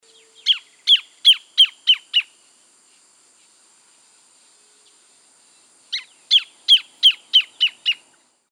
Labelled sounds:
Greater Thornbird (Phacellodomus ruber)
- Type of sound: song
- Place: Passo do Lontra, Pantanal de Miranda, MS, Brazil
- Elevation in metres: 90
- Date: 2000-01-17 09:47
- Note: Bushy scrub in seasonally flooded Grassland